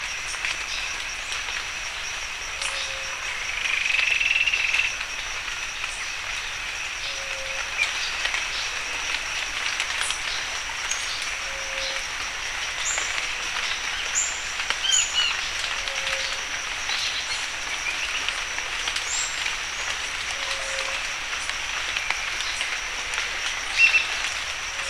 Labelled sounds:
Guianan Streaked Antwren (Myrmotherula surinamensis)
- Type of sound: song
- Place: Rio Grande area, Bolivar, Venezuela
- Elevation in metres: 100
- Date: 2003-08-07 06:30
- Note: ID certainty 100%. (Archiv. tape 176 side B track 42 seq. A)